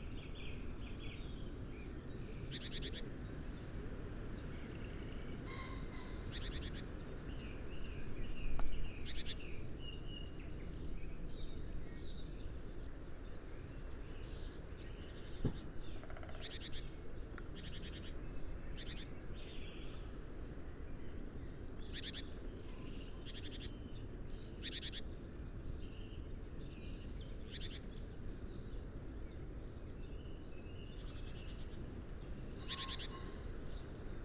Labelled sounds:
Great Tit (Parus major)
- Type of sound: song